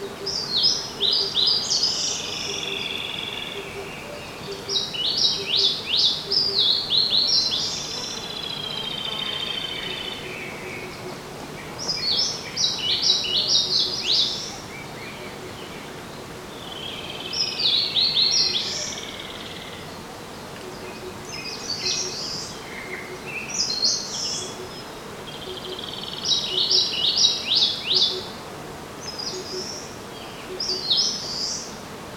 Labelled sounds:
Eastern Crowned Warbler (Phylloscopus coronatus)
- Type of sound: song